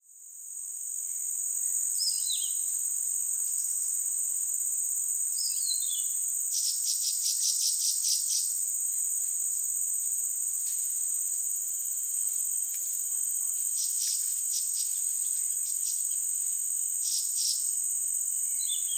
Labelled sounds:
Streaked Bulbul (Ixos malaccensis)
- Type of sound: call, subsong
- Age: adult
- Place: Dairy Farm Nature Park, Singapore
- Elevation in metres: 50
- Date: 2021-11-26 09:00